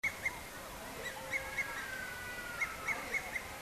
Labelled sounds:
Black-billed Barbet (Lybius guifsobalito)
- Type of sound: call, song
- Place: Ethiopia Hotel, Gambella, Ethiopia
- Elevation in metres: 453
- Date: 2010-03-04